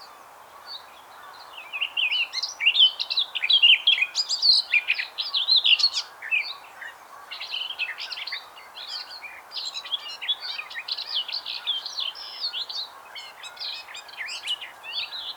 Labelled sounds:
Garden Warbler (Sylvia borin)